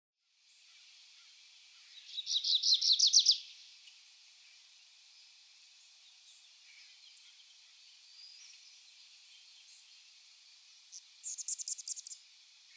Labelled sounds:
Grace's Warbler (Setophaga graciae)
- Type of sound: song
- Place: Greenwood Cemetery, San Diego, California, United States
- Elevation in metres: 50
- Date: 2012-04-10 09:45
- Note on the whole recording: vagrant, wintering bird in pines, park-like city cemetery